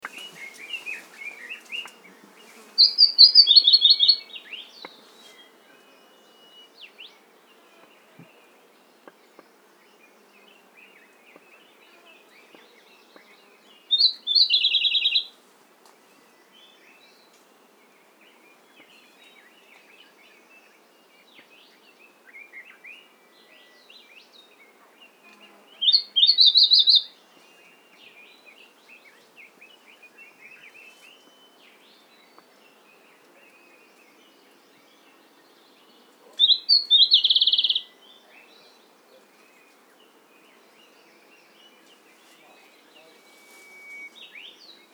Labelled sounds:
White-spectacled Warbler (Phylloscopus intermedius)
- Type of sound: song
- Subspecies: zosterops
- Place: Laojunshan NP, Yibin, Sichuan, China
- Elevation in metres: 1450
- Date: 2013-05-22 07:06
- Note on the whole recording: Same individual as on XC158205